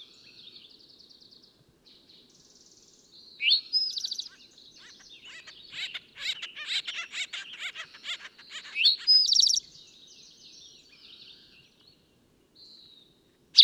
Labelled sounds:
Spotted Towhee (Pipilo maculatus)
- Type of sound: song